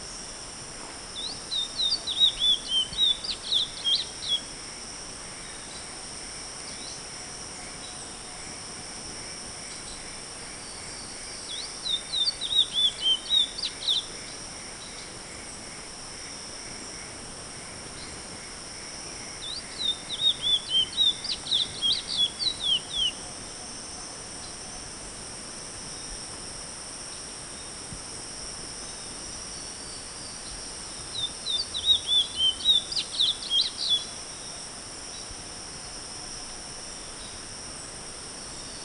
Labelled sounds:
Chestnut-bellied Seed Finch (Sporophila angolensis)
- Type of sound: song